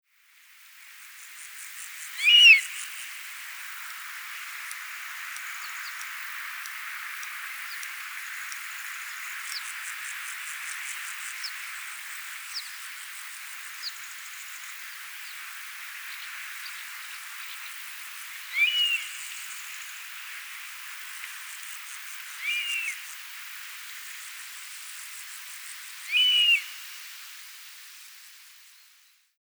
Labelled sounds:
European Honey Buzzard (Pernis apivorus)
- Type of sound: flight call
- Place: Naturpark Stromberg-Heuchelberg, Baden-Württemberg, Germany
- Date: 2014-08-25